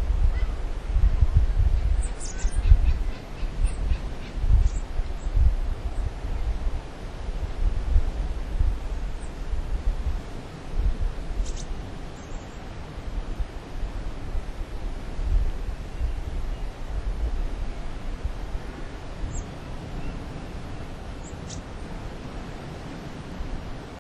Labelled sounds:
Chestnut-backed Chickadee (Poecile rufescens)
- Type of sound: call